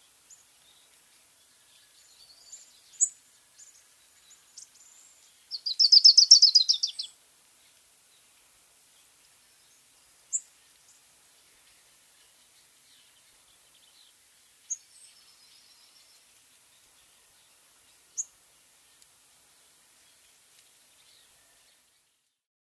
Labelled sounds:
Orange-crowned Warbler (Leiothlypis celata)